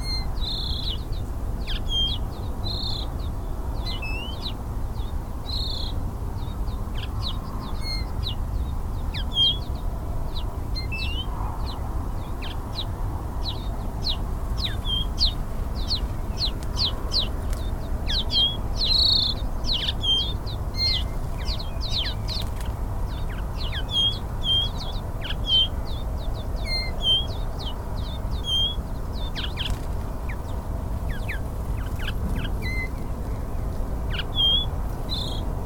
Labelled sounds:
Common Linnet (Linaria cannabina)
- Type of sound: song